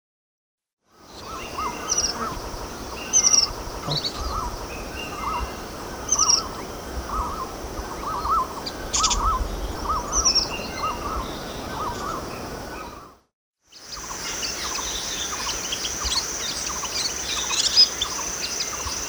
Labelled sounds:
Black-chinned Yuhina (Yuhina nigrimenta)
- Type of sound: call
- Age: adult
- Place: Mangde Chu River bridge, near Wangdinong camp, Trongsa, Bhutan
- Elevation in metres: 700
- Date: 1994-05-07 12:20